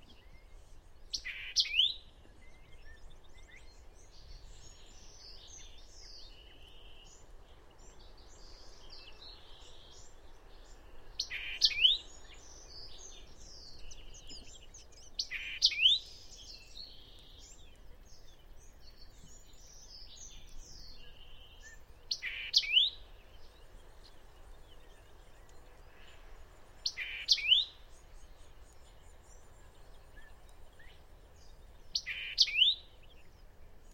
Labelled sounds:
White-eyed Vireo (Vireo griseus)
- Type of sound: song